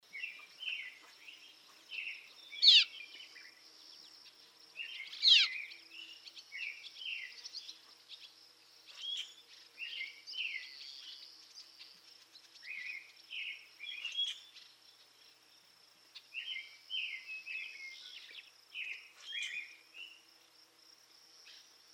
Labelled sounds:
American Cliff Swallow (Petrochelidon pyrrhonota)
- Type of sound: call
- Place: Old Post No. 43 (near Fir Mountain), Division No. 3, Saskatchewan, Canada
- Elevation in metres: 850
- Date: 2014-06-08 08:49
- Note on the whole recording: calls from birds coming and going at three nests (some long, boring stretches)